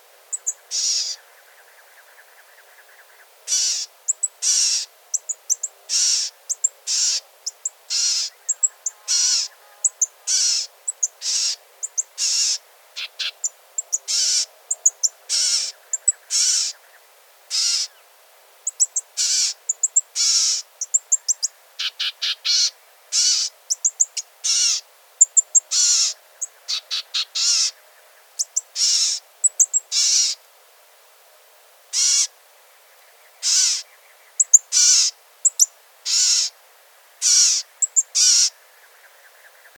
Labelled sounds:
Black-tailed Gnatcatcher (Polioptila melanura)
- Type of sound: song